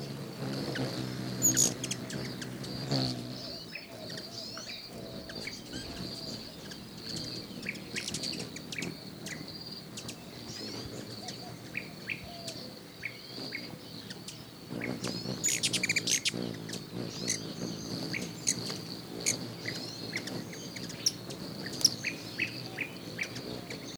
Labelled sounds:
Berylline Hummingbird (Saucerottia beryllina)